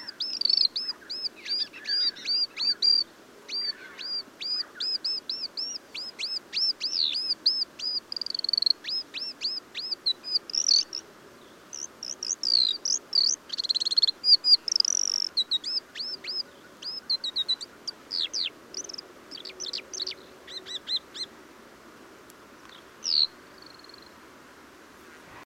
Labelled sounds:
Ground Tit (Pseudopodoces humilis)